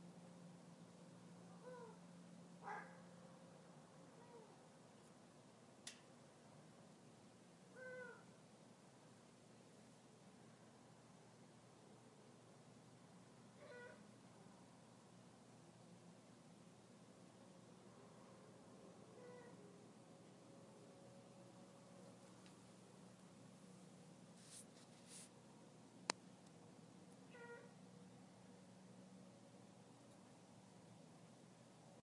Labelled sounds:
Great Horned Owl (Bubo virginianus)
- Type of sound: call